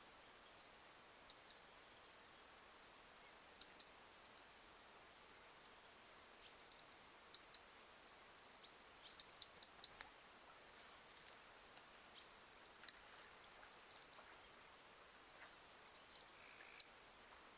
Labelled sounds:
European Robin (Erithacus rubecula)
- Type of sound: call